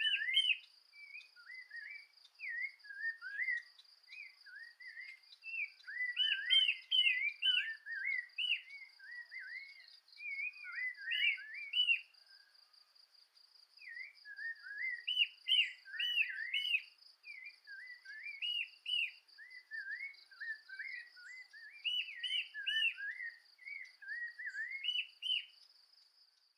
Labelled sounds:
Abbott's Babbler (Malacocincla abbotti)